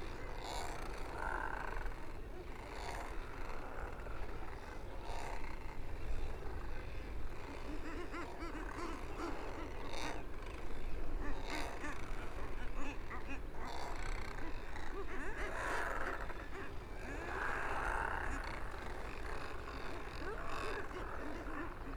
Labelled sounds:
Razorbill (Alca torda)
- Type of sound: call